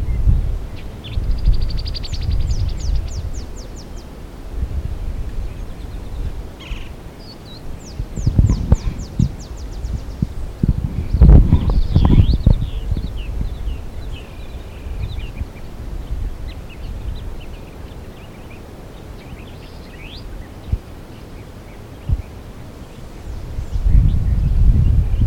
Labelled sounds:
White-eyed Vireo (Vireo griseus)
- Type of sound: song